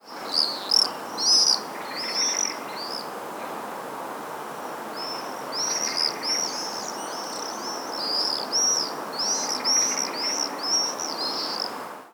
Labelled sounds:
Common Swift (Apus apus)
- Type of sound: flight call
- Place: Puotila, Helsinki, Uusimaa, Finland
- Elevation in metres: 10
- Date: 2022-07-02 22:30
- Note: Cries from a flock of Swifts high in the sky, recorded on a balcony on a summer evening